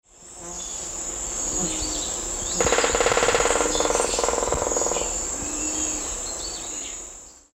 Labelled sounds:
Lineated Woodpecker (Dryocopus lineatus)
- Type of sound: drum
- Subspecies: fuscipennis
- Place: Esmeraldas: Playa de Oro, village and vicinity, Río Santiago, Ecuador
- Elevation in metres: 60